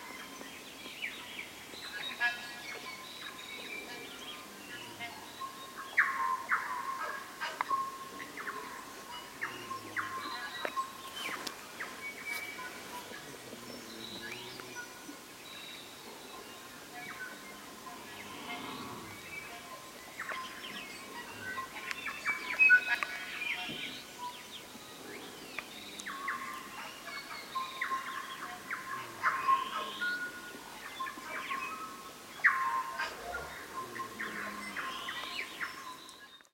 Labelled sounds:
New Zealand Bellbird (Anthornis melanura)